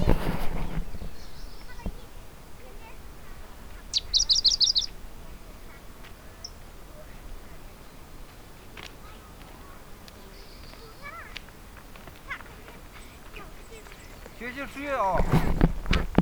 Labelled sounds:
Tickell's Leaf Warbler (Phylloscopus affinis)
- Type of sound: song
- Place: Lan Zhou Shi, Gan Su Sheng, China
- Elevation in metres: 1500
- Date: 2023-08-18 15:00
- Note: Alpine Leaf Warbler(Phylloscopus occisinensis)